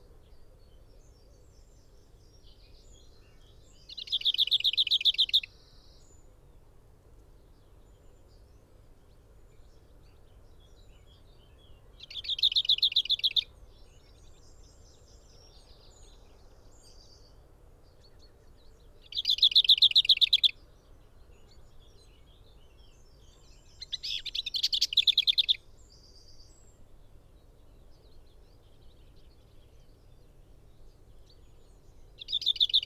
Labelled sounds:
Lesser Whitethroat (Curruca curruca)
- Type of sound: song